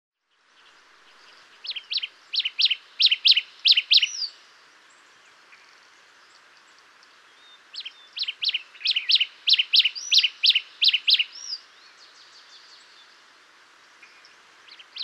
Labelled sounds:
Evergreen Forest Warbler (Bradypterus lopezi)
- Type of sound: song
- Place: Magamba forest reserve, Tanga, Tanzania
- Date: 2019-11-01 18:00
- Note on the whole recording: Asynchronous duet